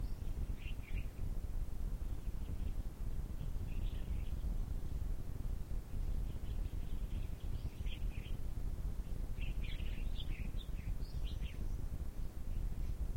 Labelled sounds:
Dark-capped Bulbul (Pycnonotus tricolor)
- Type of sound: song
- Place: Mara Siria Camp, Mara Triangle, Kenya
- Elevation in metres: 1800
- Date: 2014-10-24 08:00